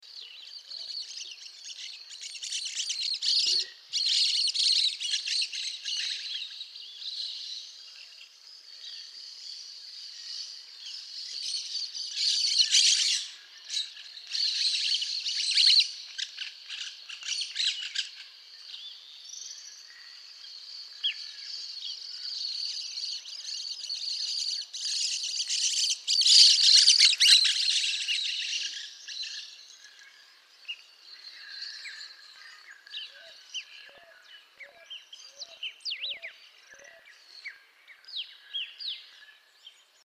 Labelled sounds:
Cliff Parakeet (Myiopsitta luchsi)
- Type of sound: call
- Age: adult
- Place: Reserva Paraba Frente Roja (Armonia), Departamento de Cochabamba, Bolivia
- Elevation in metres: 1500
- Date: 2021-11-22 05:54
- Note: five flocks totaling about 100 birds departing their roost and breeding cliff to forage